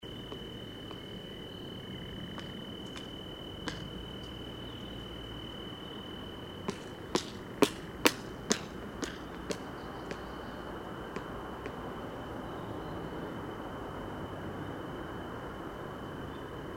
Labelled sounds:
European Nightjar (Caprimulgus europaeus)
- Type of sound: song, wingclaps
- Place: Ca n'Estruch, Esparreguera, Catalunya, Spain
- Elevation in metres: 130
- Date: 2019-06-21 10:00